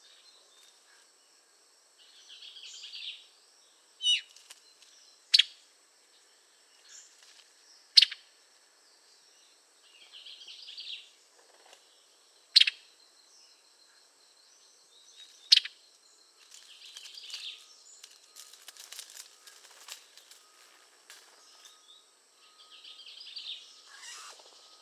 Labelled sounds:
Summer Tanager (Piranga rubra)
- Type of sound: alarm call, begging call, call
- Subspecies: cooperi
- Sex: male, uncertain
- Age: adult, juvenile
- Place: San Bernardino National Wildlife Refuge, Cochise County, Arizona, United States
- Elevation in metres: 1100
- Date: 2020-08-05 08:28
- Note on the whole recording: begging juvenile and a few calls from an adult male that was catching insects, subject to attempts twice by Brown-crested Flycatcher to pirate what the tanager had caught (e.g., calls after 0:38 and 1:10, I think the calls distress by the tanager, but I'm not sure)